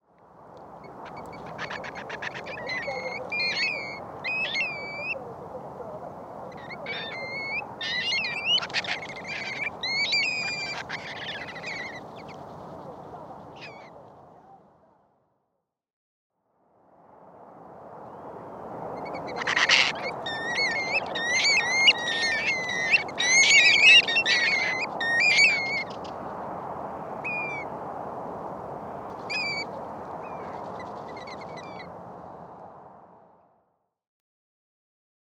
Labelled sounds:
Grey Plover (Pluvialis squatarola)
- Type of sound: alarm call
- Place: As Pozas, O Freixo, Sanxenxo, Galicia, Spain
- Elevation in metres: 0
- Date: 2023-11-24 13:00